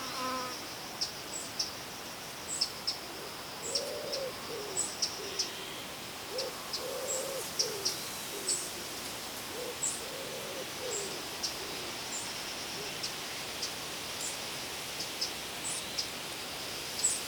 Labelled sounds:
Eurasian Wren (Troglodytes troglodytes)